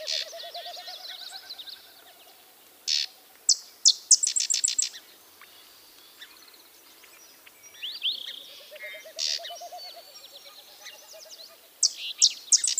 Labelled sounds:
Sedge Wren (Cistothorus stellaris)